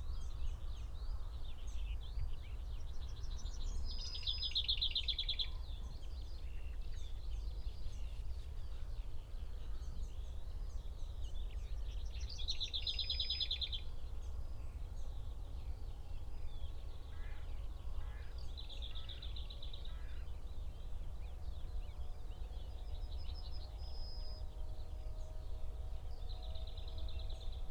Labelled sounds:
Lesser Whitethroat (Curruca curruca)
- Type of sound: song